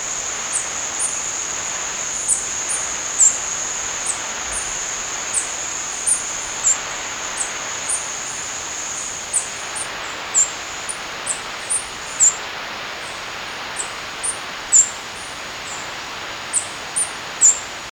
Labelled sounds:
Tooth-billed Hummingbird (Androdon aequatorialis)
- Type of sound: song